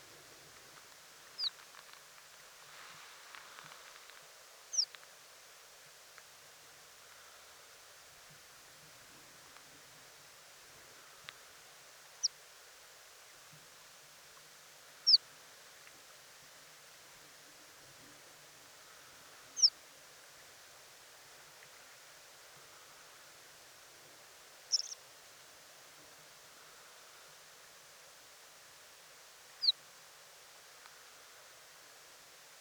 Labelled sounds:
Horned Lark (Eremophila alpestris)
- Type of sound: alarm call
- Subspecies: brandti
- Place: Nariin Hüryee, Tariat, Arkhangai, Mongolia
- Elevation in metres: 2100
- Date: 2022-09-08 08:00